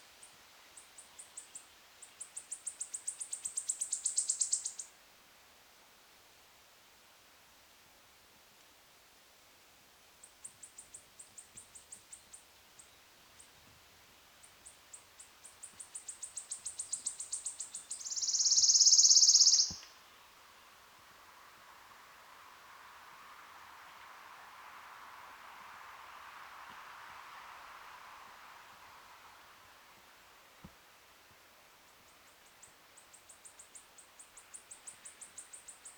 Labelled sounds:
Wood Warbler (Phylloscopus sibilatrix)
- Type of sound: song